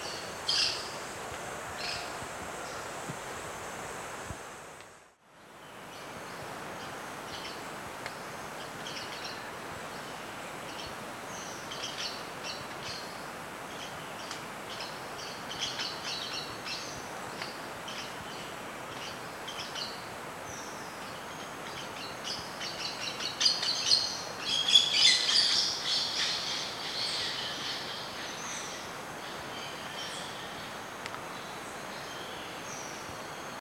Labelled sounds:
Rose-faced Parrot (Pyrilia pulchra)
- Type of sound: call